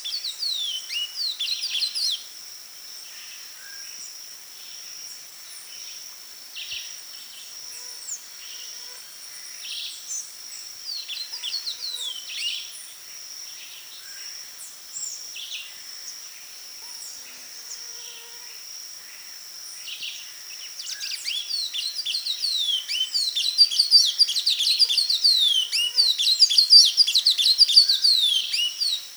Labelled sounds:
Azure-shouldered Tanager (Thraupis cyanoptera)
- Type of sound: song